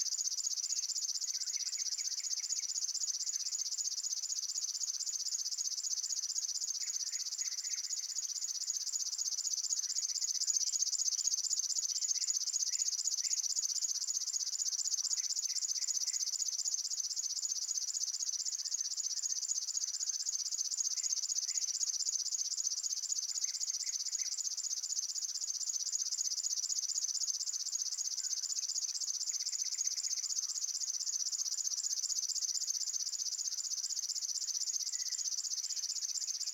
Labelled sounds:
River Warbler (Locustella fluviatilis)
- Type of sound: song